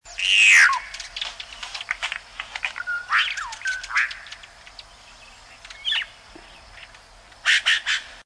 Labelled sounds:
Red-rumped Cacique (Cacicus haemorrhous)
- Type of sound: begging call, song
- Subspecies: affinis
- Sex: female, male
- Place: Reserva Esmeralda, Guaraní, Misiónes, Argentina
- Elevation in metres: 400
- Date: 2004-11-29 09:00
- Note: Nesting colony with 20 nests, some inactive. First a male singing and displaying to one female. Then begging calls of nestlings and calls of females. Ends with a brief alarm call (both sexes)